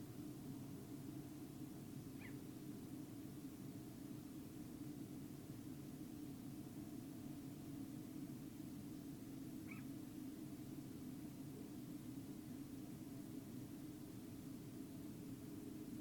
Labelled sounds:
Common Gull (Larus canus)
- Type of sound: nocturnal flight call
- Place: Ireland (near Waterford), Kilkenny, County Kilkenny, Ireland
- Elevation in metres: 40
- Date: 2021-04-04 04:21
- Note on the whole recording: First nocmig record of Common (Mew) Gull from this site. This recording documents the entire sequence of calls as the bird passed over the site